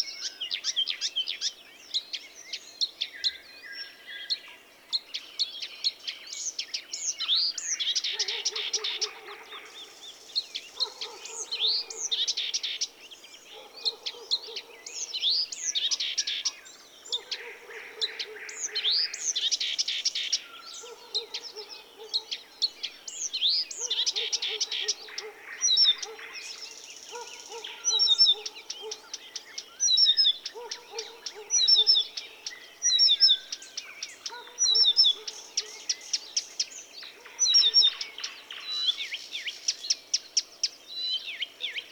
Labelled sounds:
Blyth's Reed Warbler (Acrocephalus dumetorum)